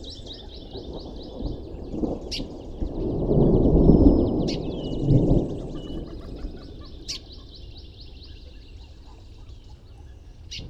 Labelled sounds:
Black-polled Yellowthroat (Geothlypis speciosa)